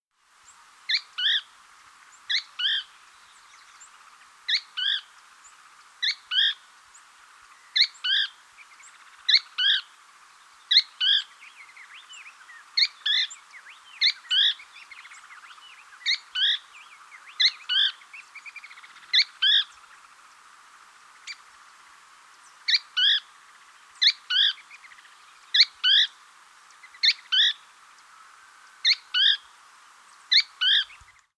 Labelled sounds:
Azara's Spinetail (Synallaxis azarae)